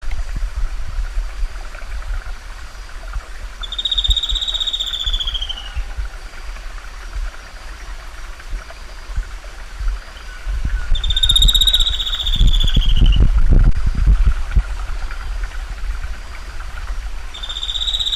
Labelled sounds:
Spot-winged Antbird (Myrmelastes leucostigma)
- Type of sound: song
- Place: Quebrada Mishquiyacu, Moyobamba, San Martin, Peru
- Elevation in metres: 1000
- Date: 2008-09-08